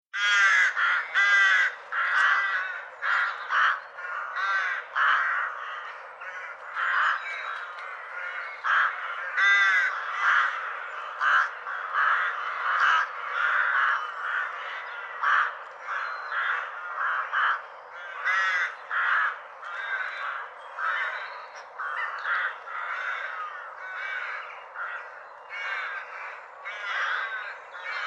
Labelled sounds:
Rook (Corvus frugilegus)
- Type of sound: call
- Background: Kauw)
- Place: Vurste, Oost-Vlaanderen, Belgium
- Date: 2008-03-08 07:50
- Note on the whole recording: Near colony